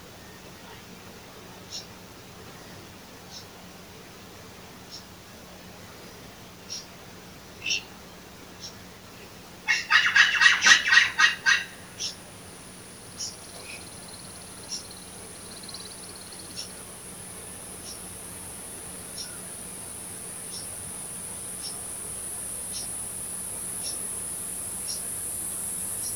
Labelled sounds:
Red Wattlebird (Anthochaera carunculata)
- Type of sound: call
- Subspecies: melanocephala
- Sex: male
- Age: juvenile
- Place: Faulconbridge, Blue Mountains City Council, New South Wales, Australia
- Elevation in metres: 480
- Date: 2018-12-03 17:06
- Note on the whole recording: Rainbow lorikeet at 2:47.5. Red wattlebird adult e.g. 4:07. Initially I thought it was a noisy miner making the single cheep notes, spaced out every second, however it was making the noise again at 6:50 on 11/11/2018, and I went out to see what it was, to see that it was a red wattlebird juvenile, with its parents, which I think all live in the front yard